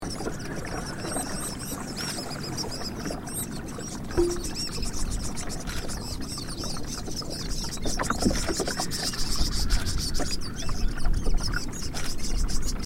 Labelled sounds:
Rock Pratincole (Glareola nuchalis)
- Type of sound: song
- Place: Mbam et Djerem National Park, Sanaga river, near to the WCS research station for Chimpanzee studies, Cameroon
- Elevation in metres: 700
- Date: 2019-03-04 16:00
- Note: Same flock as XC465352 but 45 seconds later